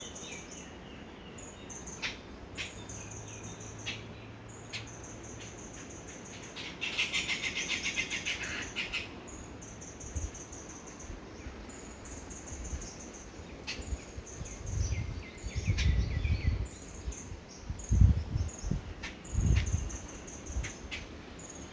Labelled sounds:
Seychelles Bulbul (Hypsipetes crassirostris)
- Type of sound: alarm call, call
- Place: Quatre Bornes, Takamaka, Seychelles
- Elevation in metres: 20
- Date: 2022-02-25 13:30